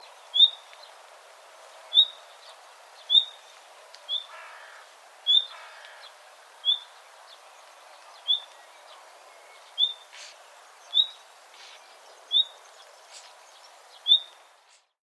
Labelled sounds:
Common Nightingale (Luscinia megarhynchos)
- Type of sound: call
- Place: Müntschemier, Erlach, Bern, Switzerland
- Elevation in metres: 440
- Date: 2017-07-09 08:30